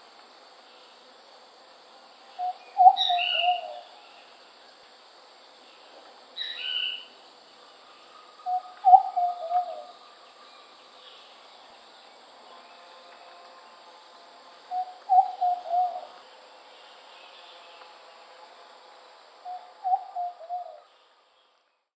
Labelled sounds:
Short-billed Pigeon (Patagioenas nigrirostris)
- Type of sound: song